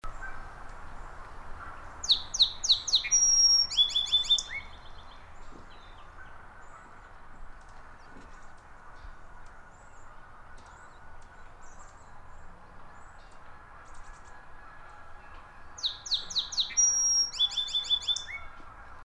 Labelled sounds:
Song Sparrow (Melospiza melodia)